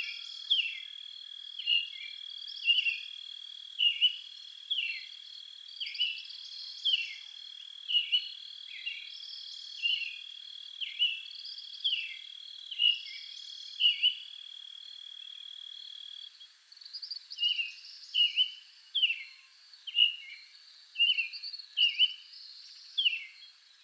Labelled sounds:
Summer Tanager (Piranga rubra)
- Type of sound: song